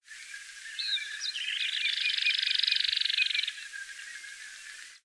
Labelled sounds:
Buff-breasted Earthcreeper (Upucerthia validirostris)
- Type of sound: song
- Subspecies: jelskii
- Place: Junin Lake, Junín, Peru
- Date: 2008-08-01 06:45
- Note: ID certainty 90%. (Archiv. tape 535 side A track 24 seq. A)